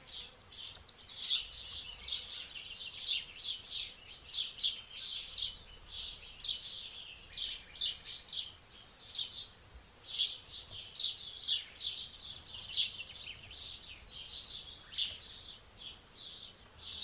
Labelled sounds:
House Sparrow (Passer domesticus)